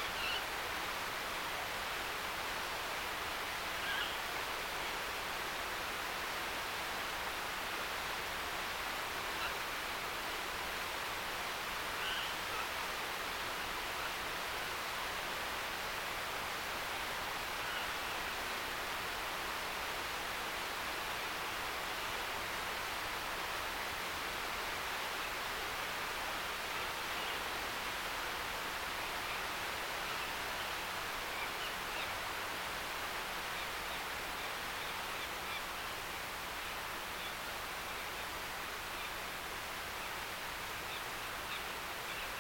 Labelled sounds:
Fuertes's Parrot (Hapalopsittaca fuertesi)
- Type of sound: flight call